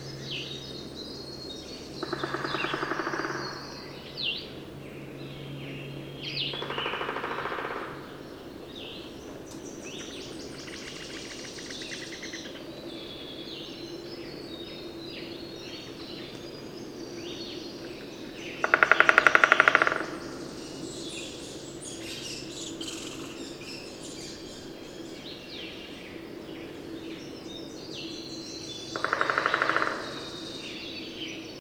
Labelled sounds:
American Three-toed Woodpecker (Picoides dorsalis)